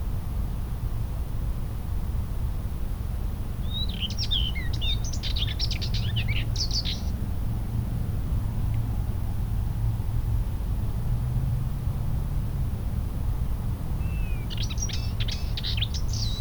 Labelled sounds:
Eastern Subalpine Warbler (Curruca cantillans)
- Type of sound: song